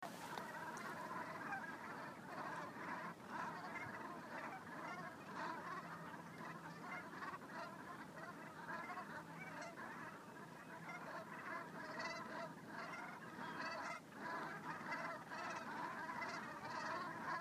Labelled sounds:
Brant Goose (Branta bernicla)
- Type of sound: call
- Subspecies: bernicla
- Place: Swale District, Kent, England, United Kingdom
- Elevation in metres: 0
- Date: 2016-12-15 08:00
- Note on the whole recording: Flock of 470 Dark-bellied Brent geese feeding on the Swale estuary